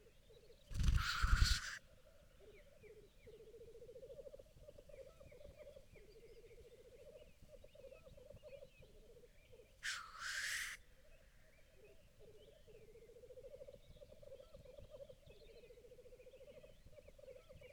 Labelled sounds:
Black Grouse (Lyrurus tetrix)